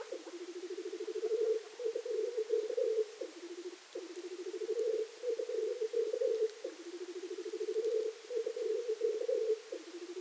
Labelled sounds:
Black Grouse (Lyrurus tetrix)